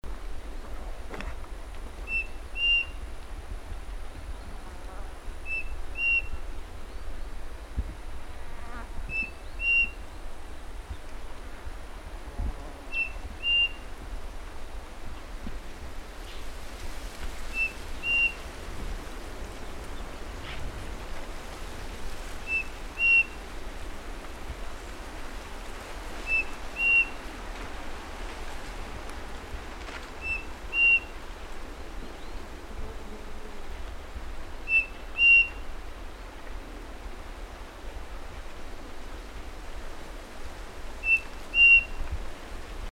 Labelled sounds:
Striped Cuckoo (Tapera naevia)
- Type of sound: song
- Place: Sistemas de Trilhas do PPBio, Parque Nacional do Viruá, Caracaraí, Roraima, Brazil
- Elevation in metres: 80
- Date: 2014-03-10 15:30